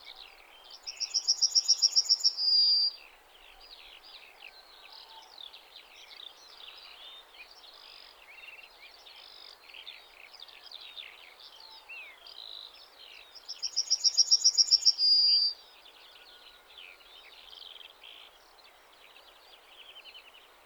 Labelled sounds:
Yellowhammer (Emberiza citrinella)
- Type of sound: song